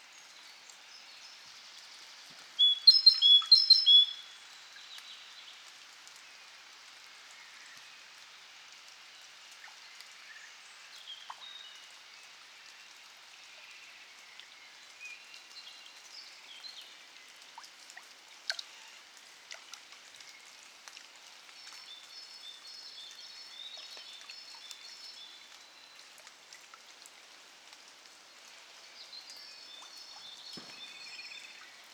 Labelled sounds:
Great Tit (Parus major)
- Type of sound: song